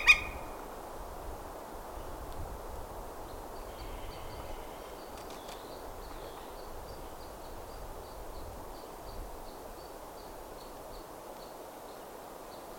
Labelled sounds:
Northern Flicker (Colaptes auratus)
- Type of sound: call